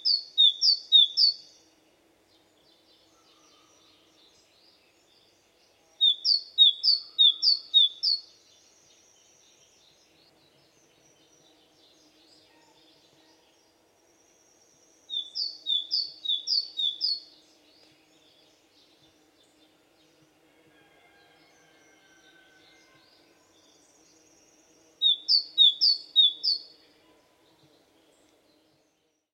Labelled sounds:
Japanese Tit (Parus minor)
- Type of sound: song